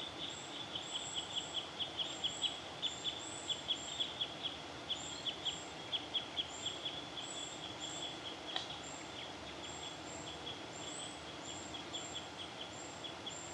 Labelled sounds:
Parrot Crossbill (Loxia pytyopsittacus)
- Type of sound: flight call